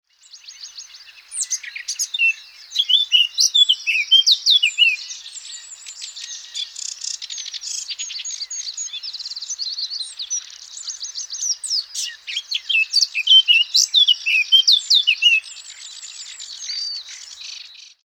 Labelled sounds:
Eurasian Blackcap (Sylvia atricapilla)
- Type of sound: song
- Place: De Blankaart, Diksmuide, West-Vlaanderen, Belgium
- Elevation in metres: 0
- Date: 2019-04-29